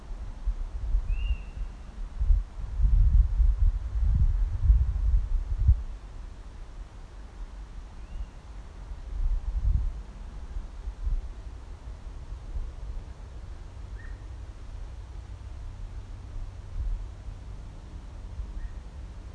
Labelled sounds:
Canada Jay (Perisoreus canadensis)
- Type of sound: call
- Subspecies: griseus
- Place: Cle Elum, Kittitas County, Washington, United States
- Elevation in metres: 1300
- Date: 2017-09-23 11:00
- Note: Recording amplified. Loose flock of 8 individuals. Unique whistled contact call (@1 sec and repeated by different bird more faintly @8 sec) not heard previously by recordist; more typical contact calls given twice later (@14 sec and 18.5 sec in recording). The first unique call was being given frequently before recording was made by several individuals in the group